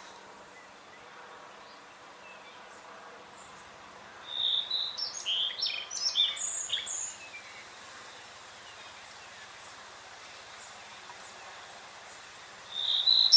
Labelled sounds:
Common Redstart (Phoenicurus phoenicurus)
- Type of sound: song